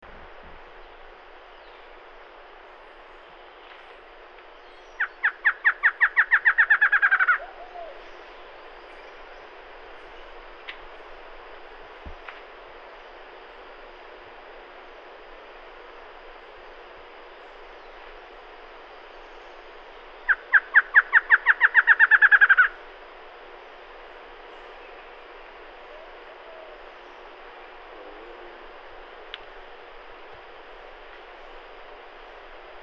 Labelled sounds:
Bar-crested Antshrike (Thamnophilus multistriatus)
- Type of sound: song
- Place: Queremal, Valle del Cauca, Colombia
- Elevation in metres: 1400
- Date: 2017-09-18 08:56
- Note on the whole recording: Bird in top of tree, with little movement. A. 20 m distance. I do not where ssp selvae occurs; this bird is either that ssp or brachyurus, if I use location